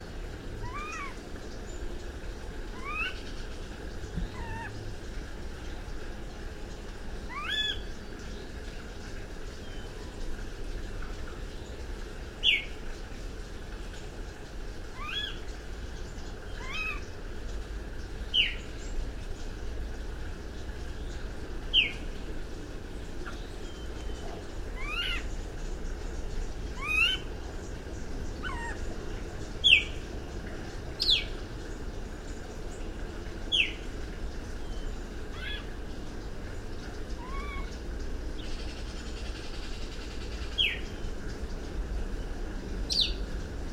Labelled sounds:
Blue Mockingbird (Melanotis caerulescens)
- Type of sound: call, song
- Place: Mx, Distrito Federal, Lomas de Bezares, Calle Colina, Mexico
- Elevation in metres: 2400
- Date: 2015-11-11 10:30